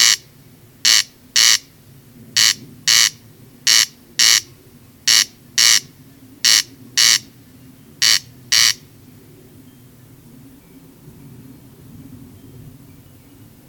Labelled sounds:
Corn Crake (Crex crex)
- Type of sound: song